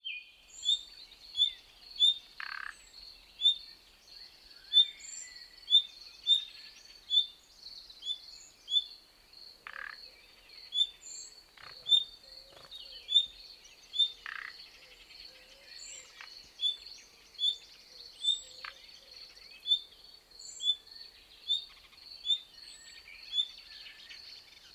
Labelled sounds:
Common Nightingale (Luscinia megarhynchos)
- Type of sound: alarm call
- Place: Cordes-sur-Ciel, Tarn, Occitanie, France
- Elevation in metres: 200
- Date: 2017-05-20 21:20
- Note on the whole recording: Same bird as XC391678. High-pass filtered (500Hz, 6dB)